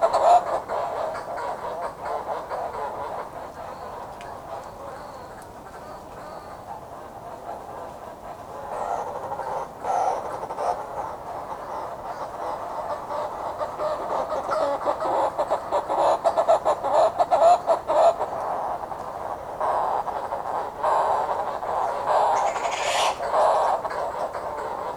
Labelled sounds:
Broad-billed Prion (Pachyptila vittata)